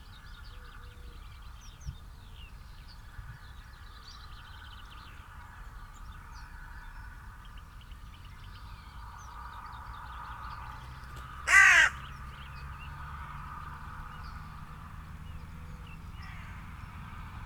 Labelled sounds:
Carrion Crow (Corvus corone)